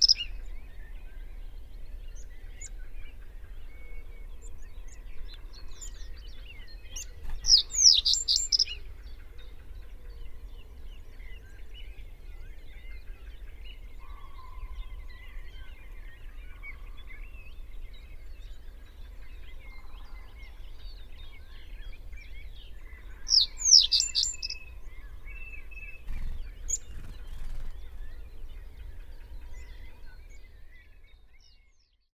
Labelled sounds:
Common Reed Bunting (Emberiza schoeniclus)
- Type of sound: song